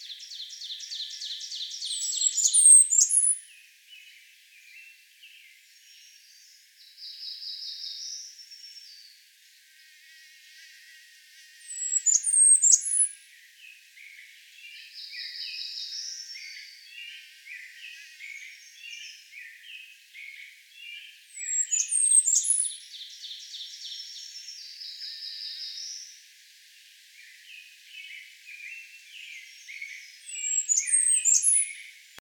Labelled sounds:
Blackburnian Warbler (Setophaga fusca)
- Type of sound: song